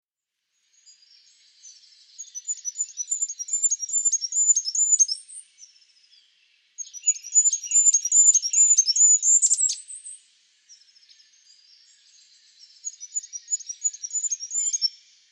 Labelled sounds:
Goldcrest (Regulus regulus)
- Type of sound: song
- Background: Vink)
- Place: Waharday, Luxembourg, Belgium
- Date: 2007-03-16 10:20